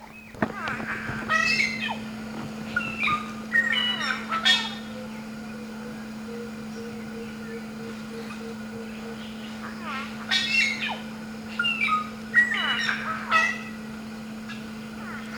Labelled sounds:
Splendid Starling (Lamprotornis splendidus)
- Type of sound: song
- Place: Ngaoundaba Ranch, Cameroon
- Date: 1999-02-09